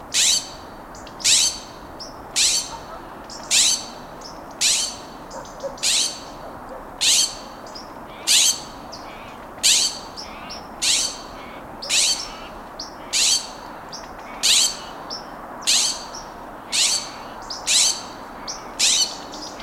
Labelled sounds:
California Scrub Jay (Aphelocoma californica)
- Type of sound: call
- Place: American River Parkway (East of Watt), Sacramento, Sacramento County, California, United States
- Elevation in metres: 10
- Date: 2016-12-25 17:00